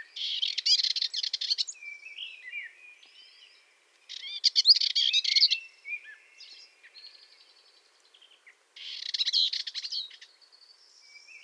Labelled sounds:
Dartford Warbler (Curruca undata)
- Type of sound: song